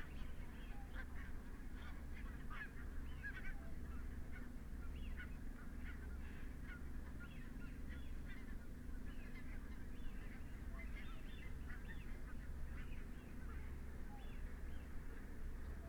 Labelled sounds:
Barnacle Goose (Branta leucopsis)